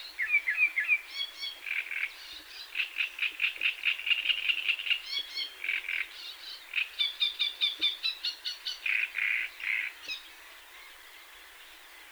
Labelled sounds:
Great Reed Warbler (Acrocephalus arundinaceus)
- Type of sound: song